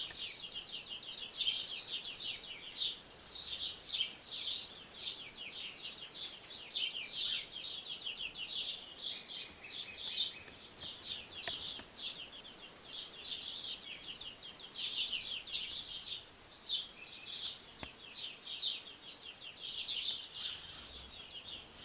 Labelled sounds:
House Sparrow (Passer domesticus)